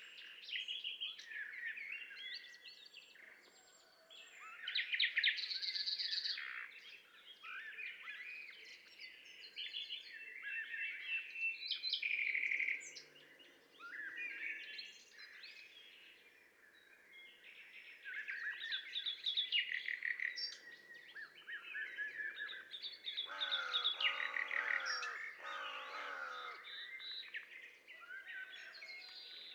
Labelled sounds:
Common Nightingale (Luscinia megarhynchos)
- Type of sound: song